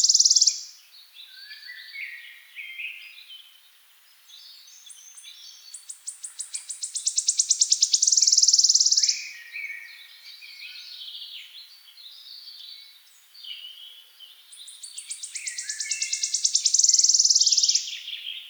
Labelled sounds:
Wood Warbler (Phylloscopus sibilatrix)